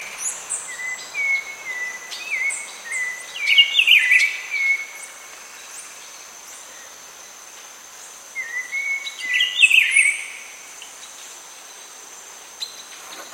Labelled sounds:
Cocoa Thrush (Turdus fumigatus)
- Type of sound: song
- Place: Montsinéry-Tonnegrande, Rivière des Cascades, French Guiana
- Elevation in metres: 10
- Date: 2019-02-10 09:00